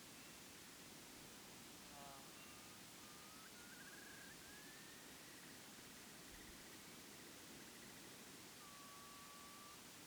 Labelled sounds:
Eurasian Whimbrel (Numenius phaeopus)